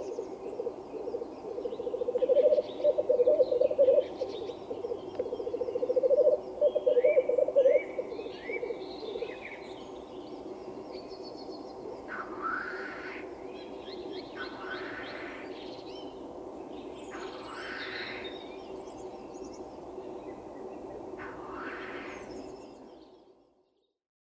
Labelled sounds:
Black Grouse (Lyrurus tetrix)